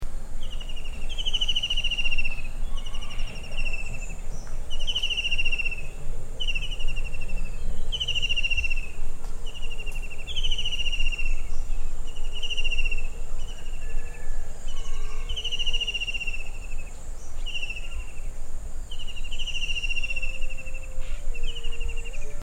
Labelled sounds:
White-throated Kingfisher (Halcyon smyrnensis)
- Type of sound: song
- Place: Tea estate near Kaziranga National Park, India
- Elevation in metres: 100
- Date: 2011-04-11 10:30